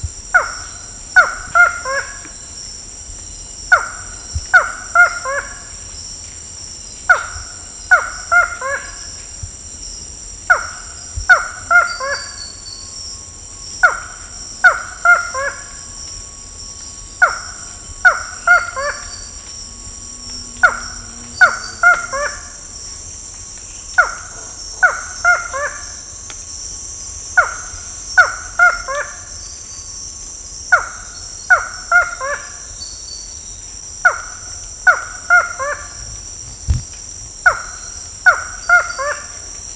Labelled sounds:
Cryptic Forest Falcon (Micrastur mintoni)
- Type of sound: song